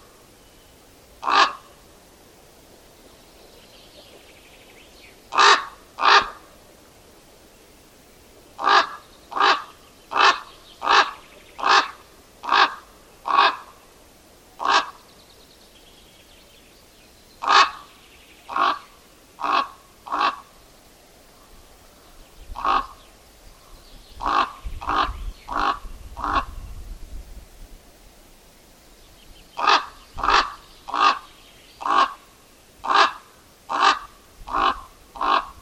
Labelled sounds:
Northern Raven (Corvus corax)
- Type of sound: call